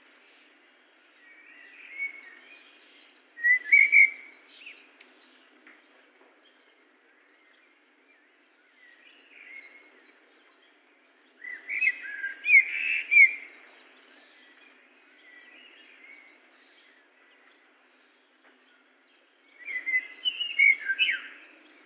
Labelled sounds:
Common Blackbird (Turdus merula)
- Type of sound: song